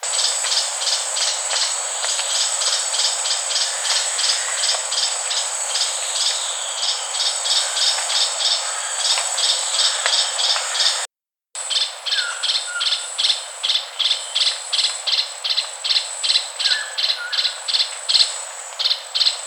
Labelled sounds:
Chestnut-backed Antbird (Poliocrania exsul)
- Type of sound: alarm call
- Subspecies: maculifer
- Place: Playa de Oro, Esmeraldas Province, Ecuador
- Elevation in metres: 160
- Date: 2001-04-10 00:00